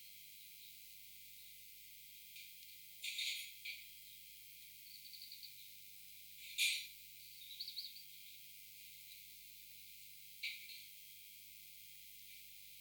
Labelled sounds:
Cyprian Plump Bush-cricket (Isophya mavromoustakisi)
- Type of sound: calling song